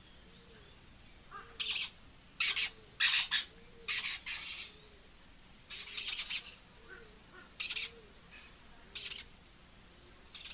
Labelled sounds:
Lesser Kestrel (Falco naumanni)